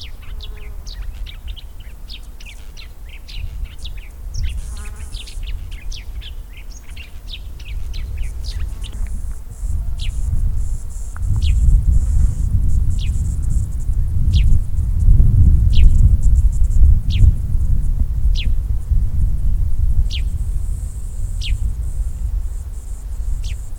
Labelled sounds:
Yellow-throated Sparrow (Gymnoris xanthocollis)